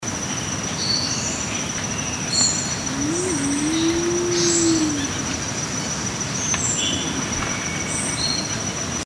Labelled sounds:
Red-knobbed Imperial Pigeon (Ducula rubricera)
- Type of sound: song
- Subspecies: rufigula
- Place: mid Baranaigasi Ridge, Makira, Solomon Islands
- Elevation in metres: 550
- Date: 2006-12-05 09:15
- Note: Not seen. Tape ref. B 135